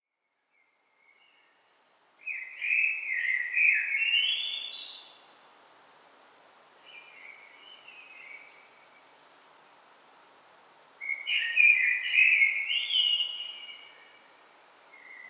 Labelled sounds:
Common Blackbird (Turdus merula)
- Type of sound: song
- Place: Santa Maria, Mato Santo Espírito(near Tavira), Tavira, Faro, Portugal
- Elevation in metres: 30
- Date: 2020-02-21 04:25